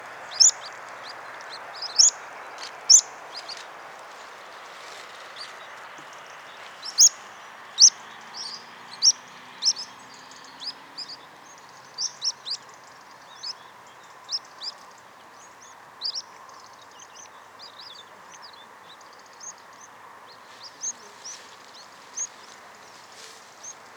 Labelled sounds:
Water Pipit (Anthus spinoletta)
- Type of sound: flight call, migrating bird
- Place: Lège-Cap-Ferret, Gironde, Nouvelle-Aquitaine, France
- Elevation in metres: 10
- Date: 2019-10-27 08:00